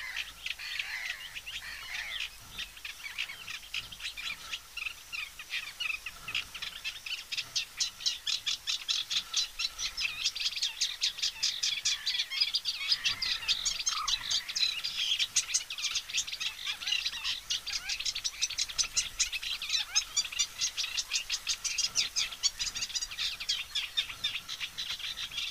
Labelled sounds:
African Reed Warbler (Acrocephalus baeticatus)
- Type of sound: song